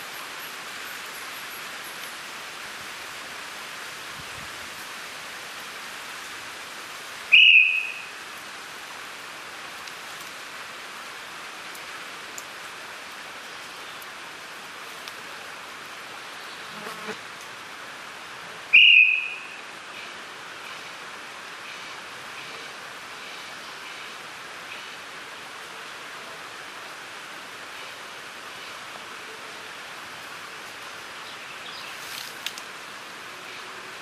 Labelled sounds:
Brown Tinamou (Crypturellus obsoletus)
- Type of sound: call